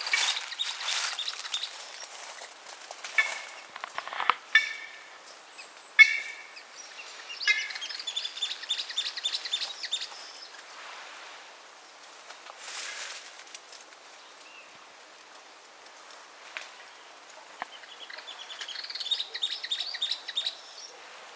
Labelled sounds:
Des Murs's Wiretail (Sylviorthorhynchus desmurii)
- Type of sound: song